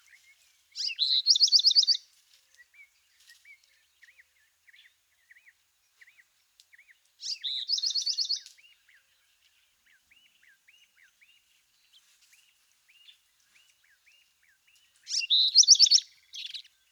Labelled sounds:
Bewick's Wren (Thryomanes bewickii)
- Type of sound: song
- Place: San Pablo Etla, San Pablo Etla, Oaxaca, Mexico
- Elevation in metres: 1600
- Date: 2022-05-23 08:03